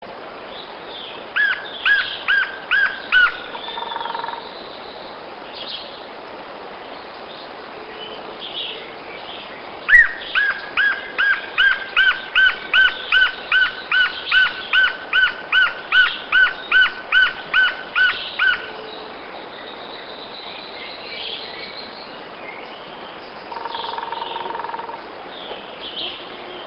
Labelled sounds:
Green-barred Woodpecker (Colaptes melanochloros)
- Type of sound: drum call, song
- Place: APA das Ilhas Fluviais do Rio Itajaí-açu, Blumenau, Santa Catarina, Brazil
- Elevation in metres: 20
- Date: 2007-06-06